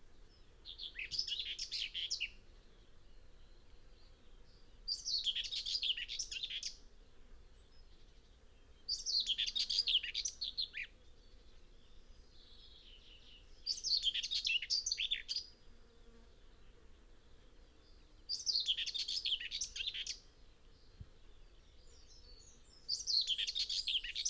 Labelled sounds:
Common Whitethroat (Curruca communis)
- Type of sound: song